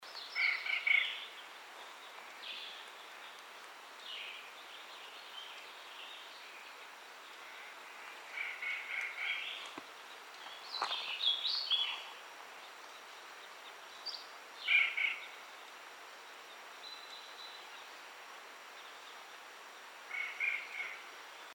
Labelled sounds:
White-breasted Nuthatch (Sitta carolinensis)
- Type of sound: call
- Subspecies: tenuissima
- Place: Glass Mountain, Mono, California, United States
- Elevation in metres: 2600
- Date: 1995-07-03